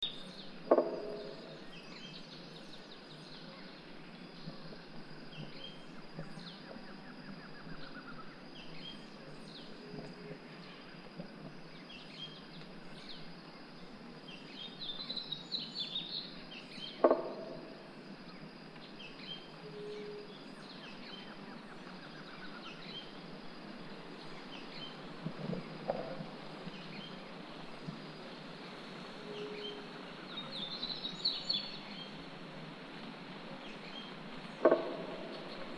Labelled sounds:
Robust Woodpecker (Campephilus robustus)
- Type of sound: drumming
- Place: Jaú, São Paulo, Brazil
- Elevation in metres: 500
- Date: 2017-01-28 07:00
- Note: FCF01904 - Fonoteca Casa da Floresta